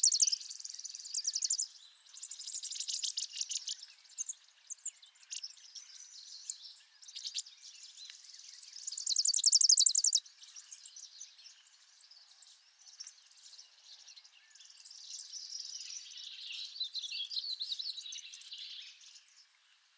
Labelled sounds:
Chipping Sparrow (Spizella passerina)
- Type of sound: subsong